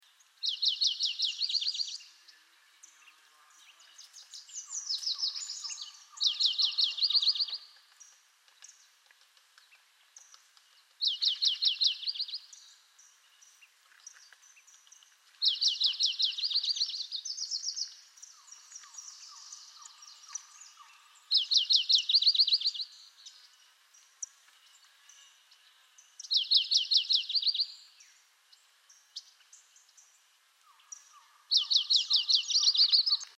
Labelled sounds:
Yellow-eyed Junco (Junco phaeonotus)
- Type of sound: song
- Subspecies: palliatus
- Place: Reserva de la Chara Pinta (Tufted Jay Preserve), Sinaloa, Mexico
- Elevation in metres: 2100
- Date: 2019-04-21 12:18
- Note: not seen; from a piney thicket